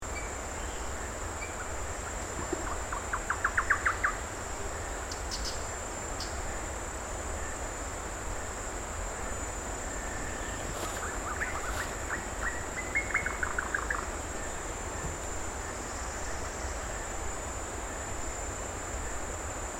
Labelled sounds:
Western Nicator (Nicator chloris)
- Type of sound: song
- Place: Lobeke National Park, Headquarters, Mambele, Cameroon
- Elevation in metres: 550
- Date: 2019-03-15 10:30
- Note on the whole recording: Same male as XC492879, but three minutes later